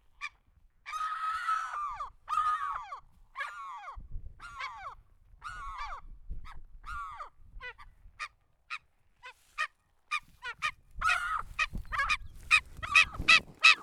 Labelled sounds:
Brown Skua (Stercorarius antarcticus)